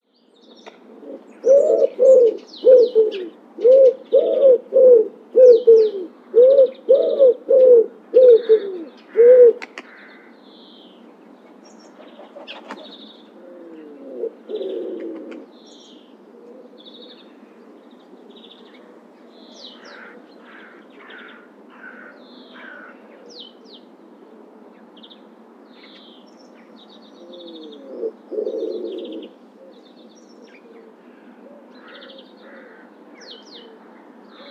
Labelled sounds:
Common Wood Pigeon (Columba palumbus)
- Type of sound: call, song
- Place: Heide-Ruesdorf, Dithmarschen, Schleswig-Holstein, Germany
- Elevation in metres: 7
- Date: 2012-03-04
- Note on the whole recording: in my garden. Remark the calls after the song!